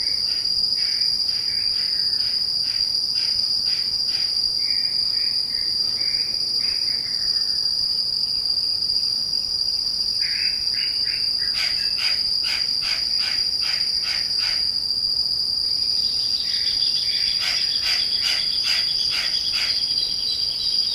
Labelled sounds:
Tataupa Tinamou (Crypturellus tataupa)